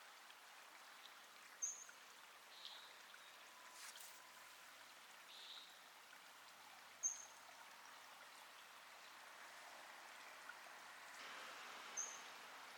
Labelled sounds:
Cordilleran Flycatcher (Empidonax occidentalis)
- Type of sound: call